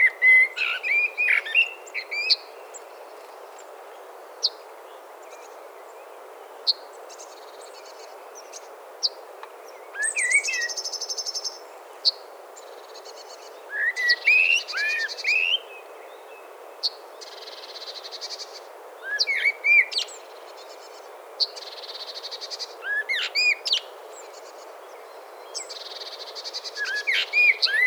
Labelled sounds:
Common Blackbird (Turdus merula)
- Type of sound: song